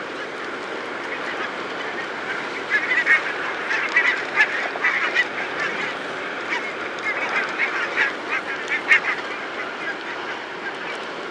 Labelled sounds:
Barnacle Goose (Branta leucopsis)
- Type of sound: flight call
- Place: Ouddorp, Goeree-Overflakkee, Zuid-Holland, Netherlands
- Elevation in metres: 0
- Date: 2020-03-01 14:00